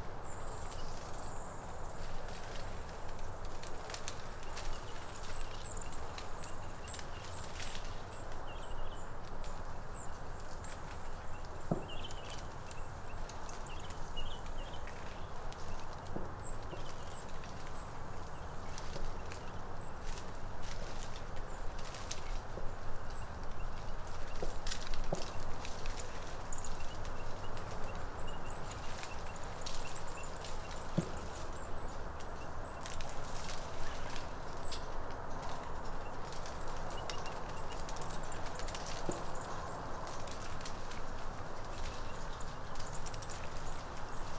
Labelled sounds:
Pine Grosbeak (Pinicola enucleator)